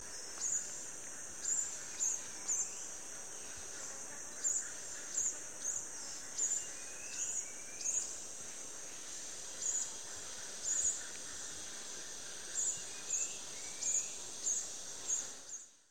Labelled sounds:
Bates's Sunbird (Cinnyris batesi)
- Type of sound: call
- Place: Forêt classée de Yapo, Lagunes District, Ivory Coast
- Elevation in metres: 70
- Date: 2020-01-16 11:00
- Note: In heavily degraded secondary forest